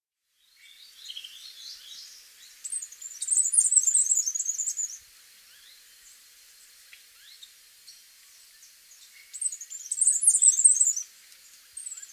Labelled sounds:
Mountain Wren (Troglodytes solstitialis)
- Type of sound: song